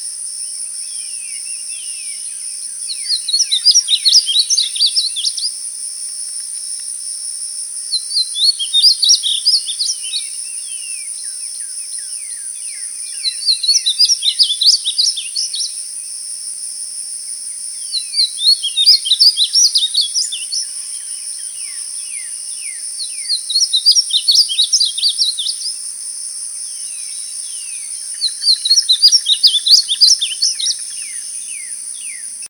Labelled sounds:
Painted Bunting (Passerina ciris)
- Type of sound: song